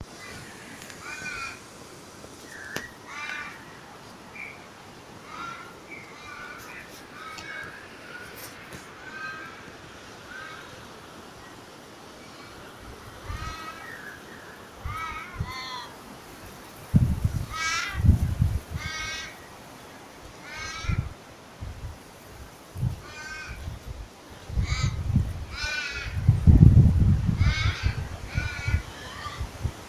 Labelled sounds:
Australian Raven (Corvus coronoides)
- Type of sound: call
- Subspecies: coronoides
- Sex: female, male
- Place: Faulconbridge, Blue Mountains City Council, New South Wales, Australia
- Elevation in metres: 480
- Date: 2018-11-22 11:23
- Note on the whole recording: A pair were seen in a tall golden cyprus (?) tree just above roof height, just near the back corner of a neighbour's house. They then flew away. Acanthiza pusilla at 0:44.5, Strepera graculinas at start